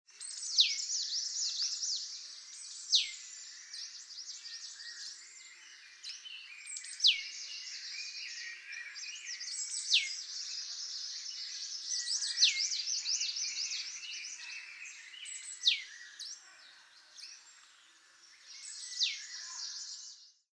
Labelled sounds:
Green-backed Tit (Parus monticolus)